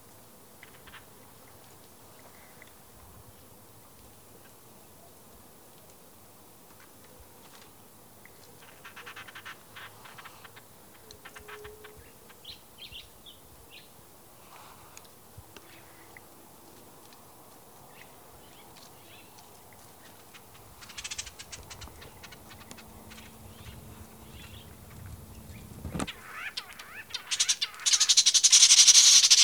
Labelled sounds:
Boucard's Wren (Campylorhynchus jocosus)